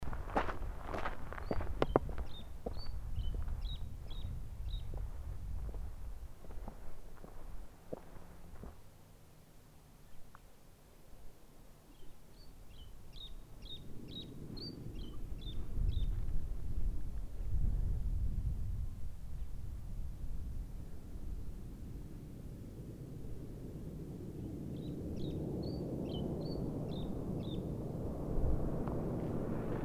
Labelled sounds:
Black-hooded Sierra Finch (Phrygilus atriceps)
- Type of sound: song
- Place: c.1 km al W de Azul Pampa, Ruta 9, Jujuy, Argentina
- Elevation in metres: 3500
- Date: 2012-02-12 11:00